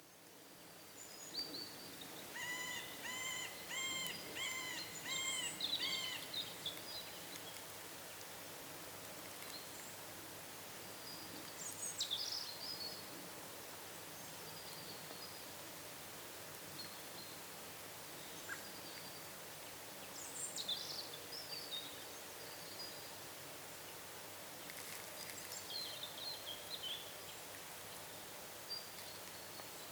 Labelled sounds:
Middle Spotted Woodpecker (Dendrocoptes medius)
- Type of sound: song
- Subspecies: medius
- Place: Bois de Treulaz, Aire-la-Ville, Genève, Switzerland
- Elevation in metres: 420
- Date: 2014-02-12 09:30